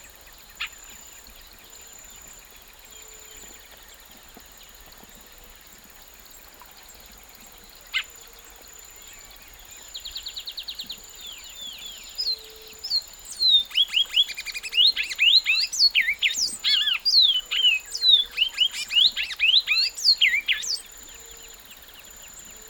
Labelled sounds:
Great-billed Seed Finch (Sporophila maximiliani)
- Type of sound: song